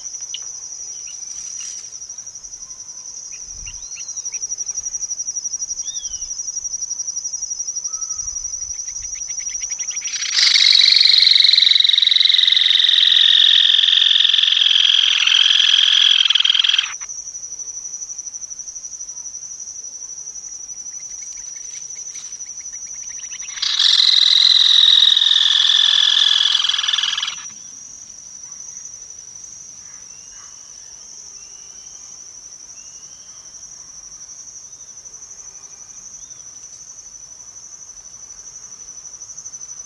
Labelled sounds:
Rufous-sided Crake (Laterallus melanophaius)
- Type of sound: song